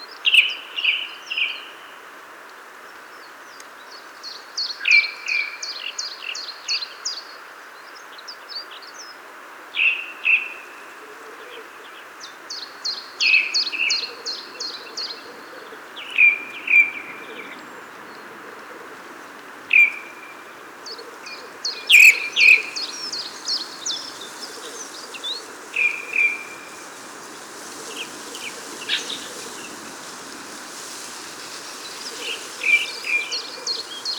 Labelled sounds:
Ring Ouzel (Turdus torquatus)
- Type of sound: song